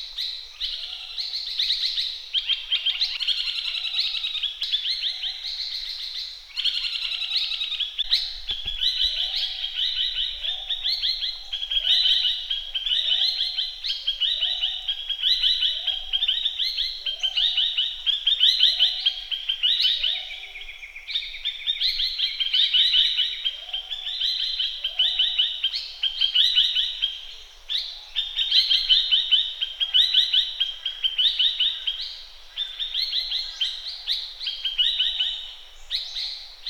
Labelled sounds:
Australian Logrunner (Orthonyx temminckii)
- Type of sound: call